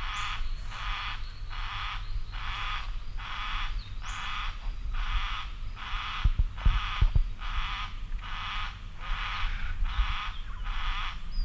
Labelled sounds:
Yellow-tailed Black Cockatoo (Zanda funerea)
- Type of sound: call